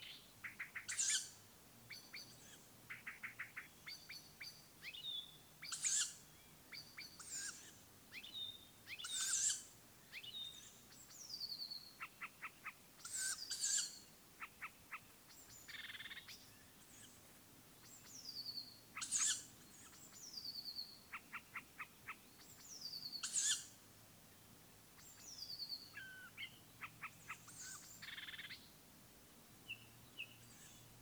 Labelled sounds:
Tawny Owl (Strix aluco)
- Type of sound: begging call